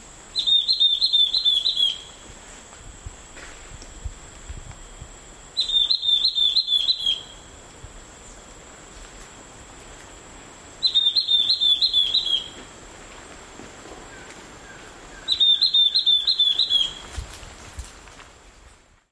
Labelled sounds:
Ferruginous-backed Antbird (Myrmoderus ferrugineus)
- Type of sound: song